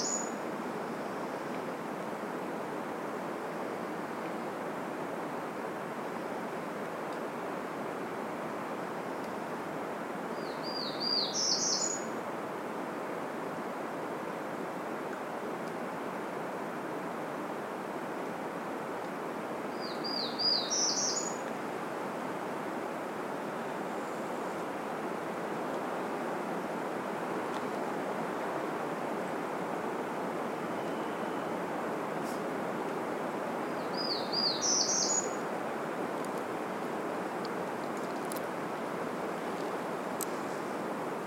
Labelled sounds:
Townsend's Warbler (Setophaga townsendi)
- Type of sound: song